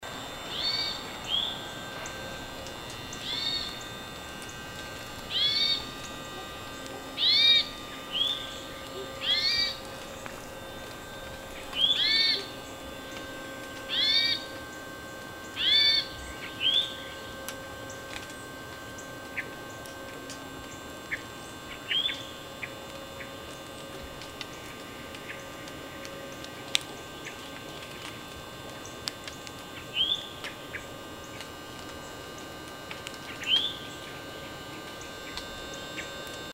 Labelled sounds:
Hermit Thrush (Catharus guttatus)
- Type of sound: call
- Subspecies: faxoni
- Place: Cove Park, Knoxville, Tenneessee, United States
- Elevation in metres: 150
- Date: 2011-10-31
- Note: Heard at least three birds here calling at first light. Huming is from the street light in the parking lot